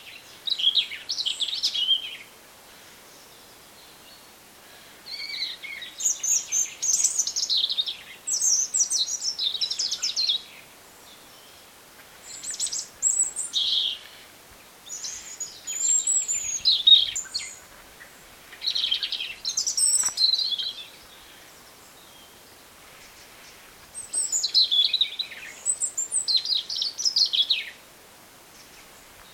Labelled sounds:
European Robin (Erithacus rubecula)
- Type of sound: song